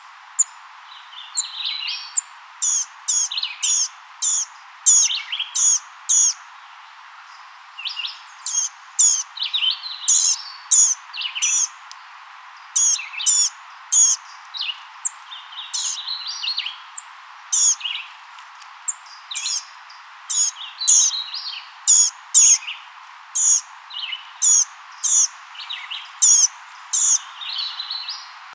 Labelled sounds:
Blue-grey Gnatcatcher (Polioptila caerulea)
- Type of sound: call